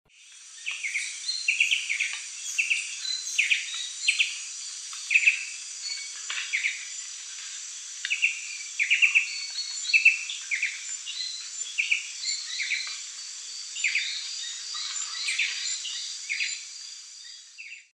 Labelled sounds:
Dugand's Antwren (Herpsilochmus dugandi)
- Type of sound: call
- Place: Orellana: Right (s) bank Río Napo opposite 'La Selva Lodge' and 'Sacha Lodge', Ecuador
- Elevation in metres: 235